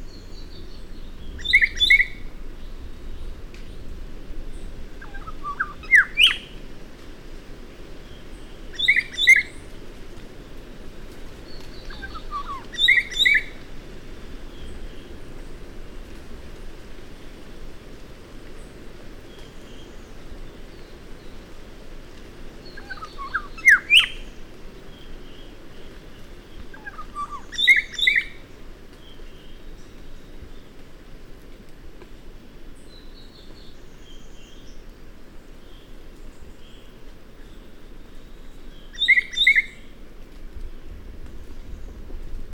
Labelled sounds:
Golden-winged Cacique (Cacicus chrysopterus)
- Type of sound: song